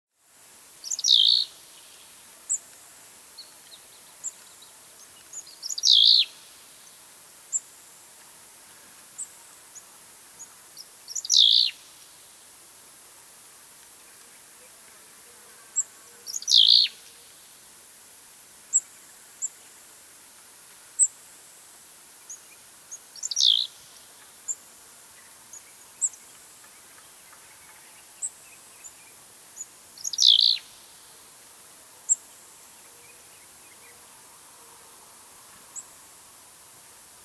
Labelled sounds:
Mexican Chickadee (Poecile sclateri)
- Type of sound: song
- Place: Rustler Park/Barfoot Park Junction, Chiricahua Mtns, Arizona, United States
- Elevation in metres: 2600
- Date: 2015-03-30 18:09
- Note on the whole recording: single, foraging alone